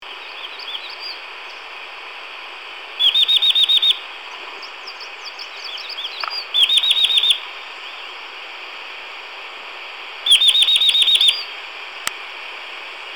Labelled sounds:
Chestnut-vented Nuthatch (Sitta nagaensis)
- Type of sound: song
- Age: adult
- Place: Kanpetlet, Mindat, Chin State, Myanmar
- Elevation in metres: 2100
- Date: 2007-03-14 10:30